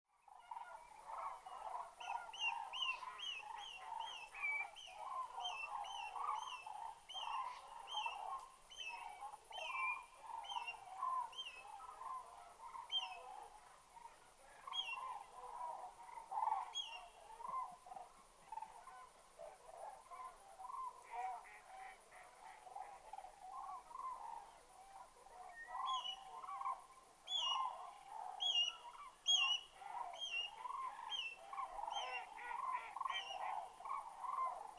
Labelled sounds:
Water Rail (Rallus aquaticus)
- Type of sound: call, flight call
- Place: Akcja Siemianowka Bird Ringing Station (near Siemianowka), Podlaskie Voivodeship, Poland
- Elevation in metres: 150
- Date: 2020-09-25 18:00